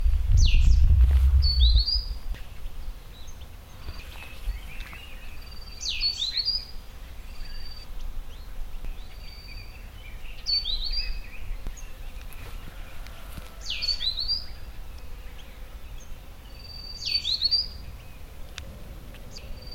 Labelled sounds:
Grey-headed Canary-flycatcher (Culicicapa ceylonensis)
- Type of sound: song
- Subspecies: calochrysea
- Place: Chengdu Shi, Sichuan Sheng, China
- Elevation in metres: 1000
- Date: 2018-04-02 09:30